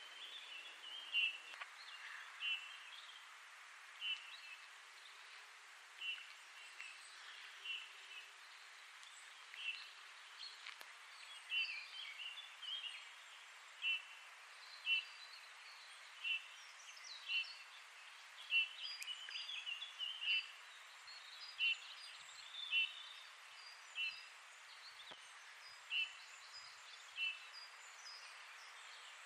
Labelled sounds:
Eurasian Bullfinch (Pyrrhula pyrrhula)